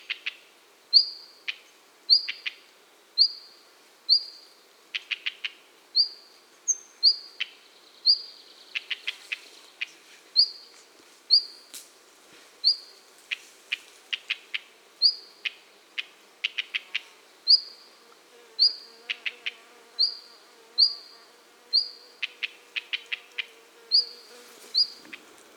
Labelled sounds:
Red-flanked Bluetail (Tarsiger cyanurus)
- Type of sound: call
- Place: Road to Teplie Ozera, Irkutsk Oblast, Russian Federation
- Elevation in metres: 480
- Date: 2019-06-21 05:00